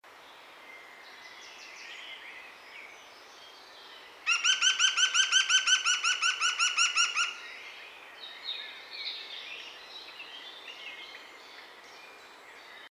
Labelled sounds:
European Green Woodpecker (Picus viridis)
- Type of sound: call
- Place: Rheinisch-Bergischer Kreis, Diepentalsperre, Germany
- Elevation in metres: 110
- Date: 2022-05-04 20:44